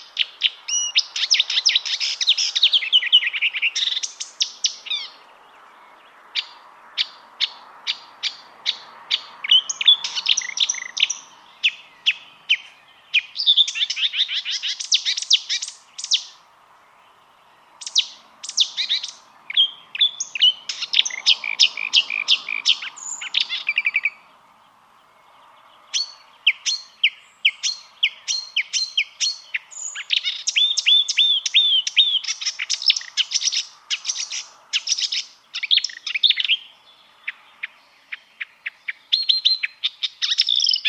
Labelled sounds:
Marsh Warbler (Acrocephalus palustris)
- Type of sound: song